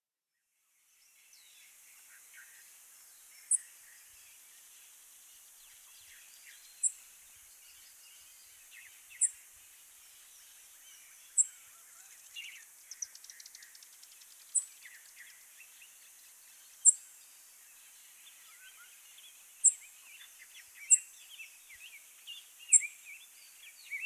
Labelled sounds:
Buff-bridled Inca Finch (Incaspiza laeta)